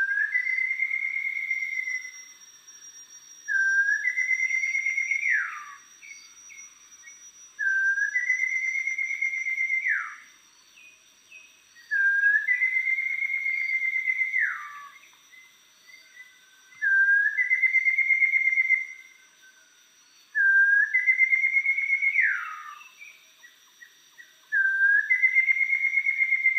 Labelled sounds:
Large Wren-Babbler (Turdinus macrodactylus)
- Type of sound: song